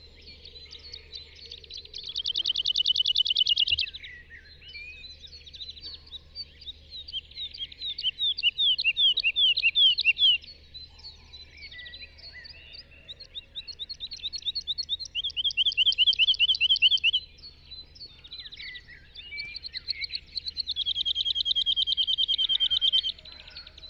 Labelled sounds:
Woodlark (Lullula arborea)
- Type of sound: song